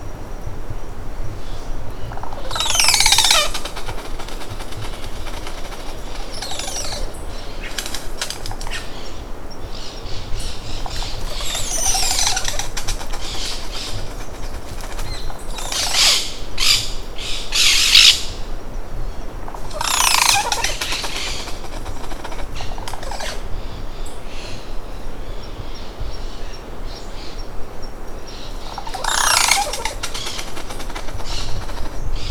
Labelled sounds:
Crested Oropendola (Psarocolius decumanus)